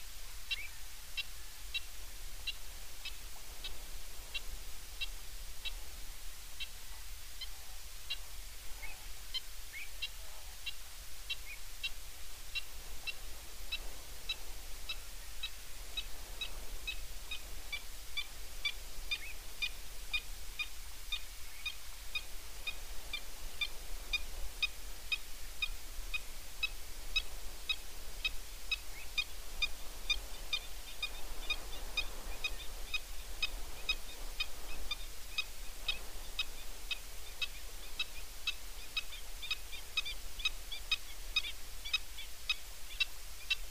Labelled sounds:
Black-winged Stilt (Himantopus himantopus)
- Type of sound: call